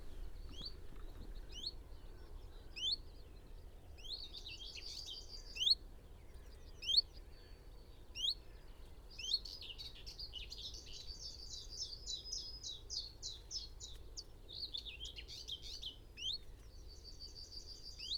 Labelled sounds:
Common Chiffchaff (Phylloscopus collybita)
- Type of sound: call, song
- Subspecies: collybita
- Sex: female, male
- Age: adult
- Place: Ryedale District (near Helperthorpe), North Yorkshire, England, United Kingdom
- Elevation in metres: 80
- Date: 2022-05-28 08:16
- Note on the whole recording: Chiffchaff call ... song... not edited ... background noise ... recorded close to nest site